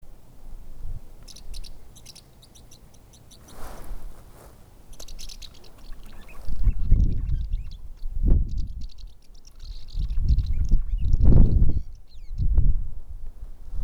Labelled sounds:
Common House Martin (Delichon urbicum)
- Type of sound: flight call, song
- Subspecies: meridionale
- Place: Lerik, Ardabil Province, Azerbaijan
- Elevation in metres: 2200
- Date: 2019-04-07 17:00